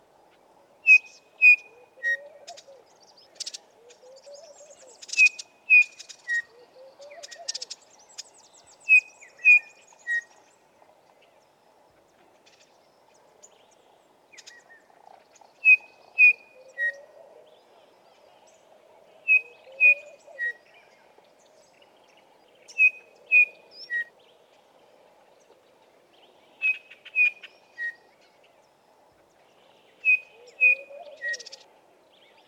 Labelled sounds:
Chinspot Batis (Batis molitor)
- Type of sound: song
- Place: Makana Local Municipality (near Glen Ambrose), Western District, Eastern Cape, South Africa
- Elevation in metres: 380
- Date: 2021-07-04 09:30